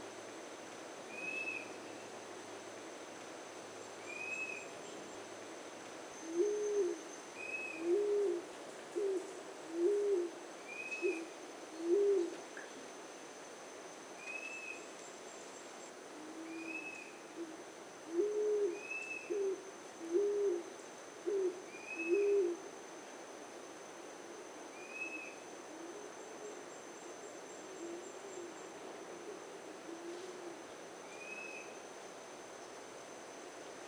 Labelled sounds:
Scaled Pigeon (Patagioenas speciosa)
- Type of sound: song